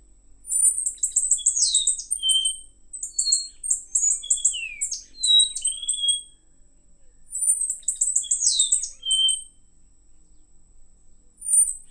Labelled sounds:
White-striped Warbler (Myiothlypis leucophrys)
- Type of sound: song